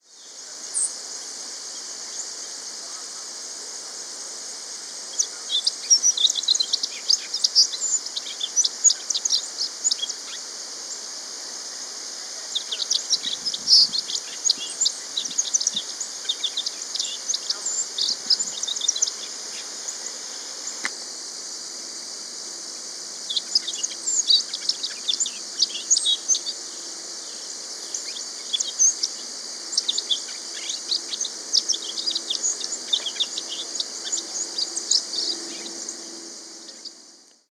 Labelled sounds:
Song Sparrow (Melospiza melodia)
- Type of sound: call, song
- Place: Harford Glen Environmental Education Center, Harford County, Maryland, United States
- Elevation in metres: 40
- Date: 2019-10-05 15:21
- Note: Jumbled song, probably from a first-year bird